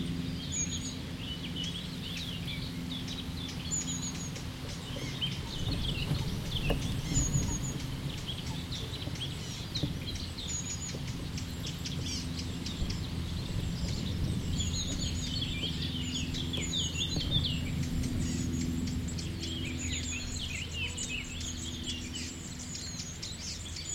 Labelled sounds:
Long-tailed Tit (Aegithalos caudatus)